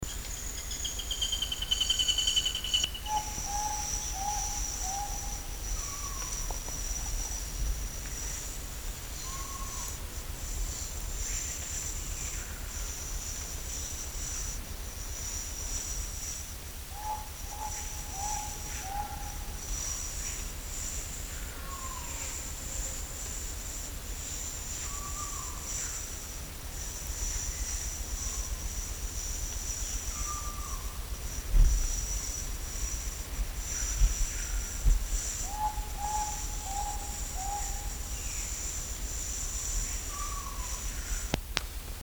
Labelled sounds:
Alta Floresta Antpitta (Hylopezus whittakeri)
- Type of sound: song
- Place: Cristalino Jungle Lodge, MT, Brazil
- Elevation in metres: 240
- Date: 2004-04-10
- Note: Previously published on AVoCet as AV9316. Certainty: 100%. ID determined by: seen. Response to playback. GPS: Google Earth